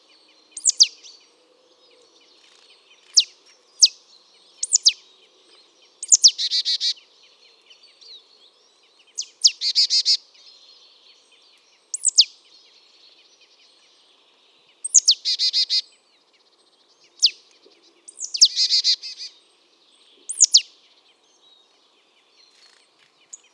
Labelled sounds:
Marsh Tit (Poecile palustris)
- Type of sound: call, outbursts, various calls
- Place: Saint-Léger-en-Yvelines, Yvelines, Île-de-France, France
- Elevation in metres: 130
- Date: 2021-03-07 08:00